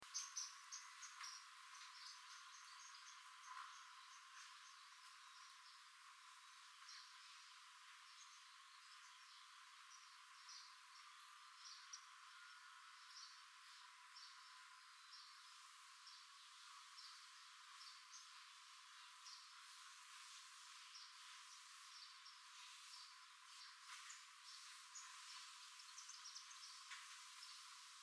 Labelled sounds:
Sick's Swift (Chaetura meridionalis)
- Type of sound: flight call
- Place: Jaú, Jaú, São Paulo, Brazil
- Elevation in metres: 500
- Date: 2011-12-05 14:00